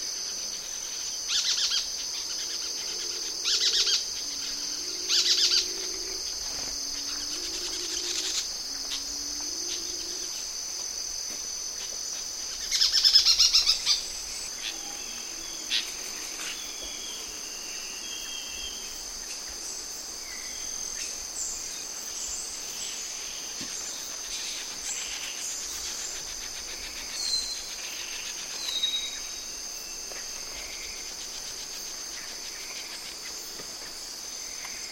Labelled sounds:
Moluccan Monarch (Symposiachrus bimaculatus)
- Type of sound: call, song
- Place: Buli Road, East Halmahera, North Maluku, Indonesia
- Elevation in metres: 550
- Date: 2014-09-20 09:00